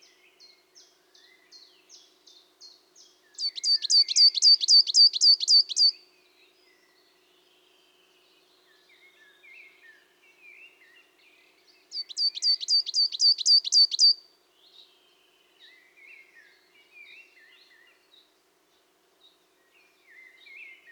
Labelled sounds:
Coal Tit (Periparus ater)